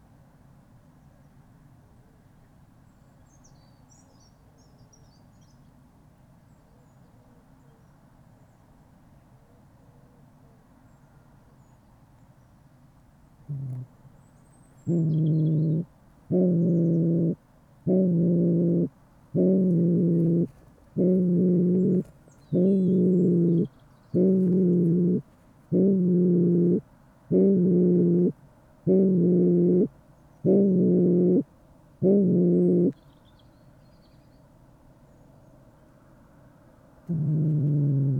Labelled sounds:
Stock Dove (Columba oenas)
- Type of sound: call